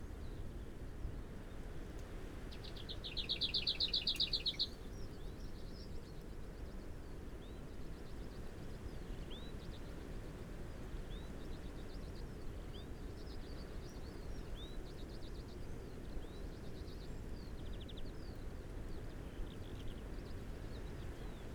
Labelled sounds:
Lesser Whitethroat (Curruca curruca)
- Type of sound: song
- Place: Ryedale District (near West Lutton), North Yorkshire, England, United Kingdom
- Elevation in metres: 100
- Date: 2017-05-01 07:18